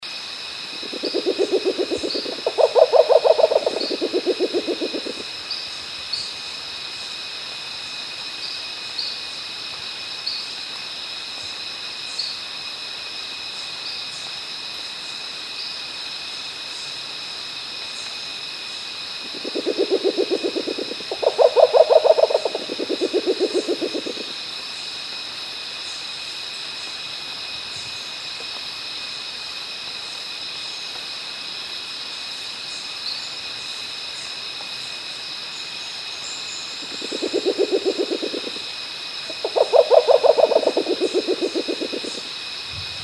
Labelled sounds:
Band-bellied Owl (Pulsatrix melanota)
- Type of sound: song
- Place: Loreto Road, Napo, Ecuador
- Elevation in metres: 1150
- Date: 2001-08-24 19:30
- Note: Song from a pair, one singing at a higher pitch